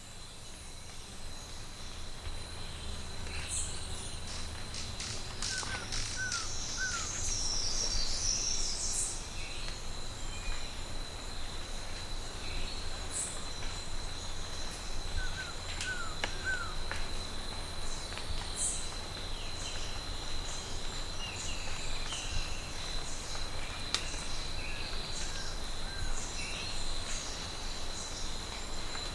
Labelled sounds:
Three-striped Warbler (Basileuterus tristriatus)
- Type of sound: song
- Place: Parque Regional Barbas-Bremen, Filandia, Quindio, Colombia
- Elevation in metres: 1800
- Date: 2007-11-03 06:21
- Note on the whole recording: Ref: Tape OHM000B 2015. Another group, maybe two or three birds in mature forest understory, near to Bremen campament. Low Montane Forest. Distance to Mic: 20m. Natural vocalization